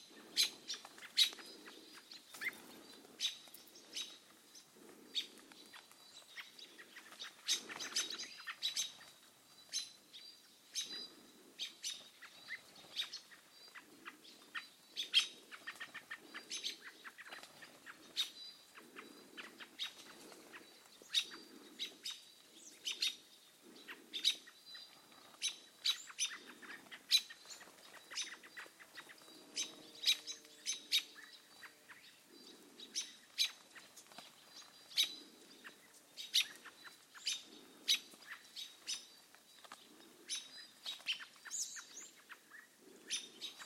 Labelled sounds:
American Robin (Turdus migratorius)